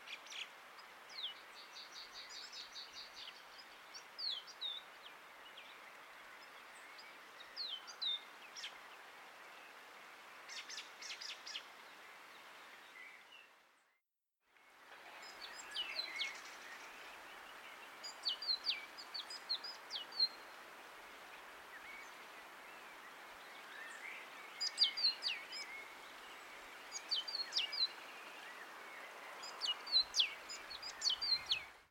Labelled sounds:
Rufous-naped Tit (Periparus rufonuchalis)
- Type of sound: call
- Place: road from ski lift to Beldersoy Hotel, Chimgan Hills, Uzbekistan
- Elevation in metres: 1600
- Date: 2019-06-06 11:30
- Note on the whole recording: Jaunty calls from bird feeding in tall juniper by roadside. Two cuts from same bird, taken a few seconds apart. High pass filter (2000Hz/6db) applied. Also Common Myna, Mistle Thrush and White-capped Bunting